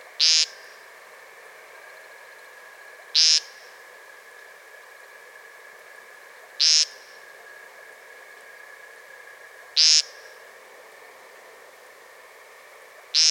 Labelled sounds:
American Woodcock (Scolopax minor)